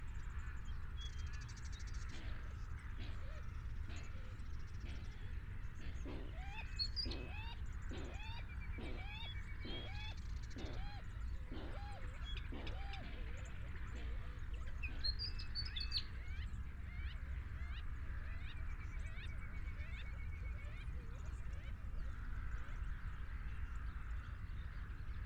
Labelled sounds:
Lewin's Rail (Lewinia pectoralis)
- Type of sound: call
- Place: Werribee Treatment Plant, Victoria, Australia
- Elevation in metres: 0
- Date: 2012-05-19 07:28
- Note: Recorded on the track to The Hide using a double pair of Primo EM172 capsules in a SASS style array and a Sony PCM-M10 recorder. Temperature 15 degrees, almost no wind. Background hum is from freeway and possibly waves and boats. The birds happened to be calling very close by from saltmarsh during an ambient recording. The first calls are like exaggerated versions of the normally barely audible intake of breath during the more usual grunting call heard at 0:17. There are at least two birds calling, possibly three